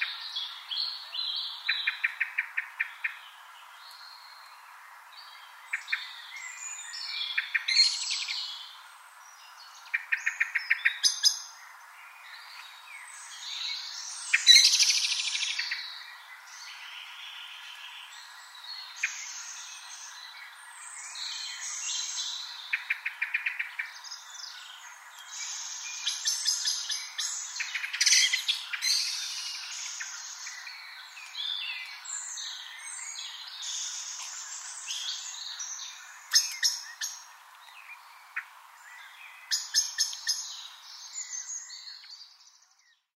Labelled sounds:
Common Blackbird (Turdus merula)
- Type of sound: call